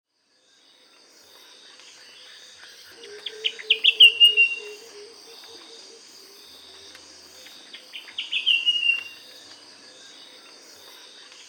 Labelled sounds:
Puvel's Illadopsis (Illadopsis puveli)
- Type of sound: song
- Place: Kakum NP (Abrufo Forest), Ghana
- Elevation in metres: 170
- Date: 2017-11-06 06:01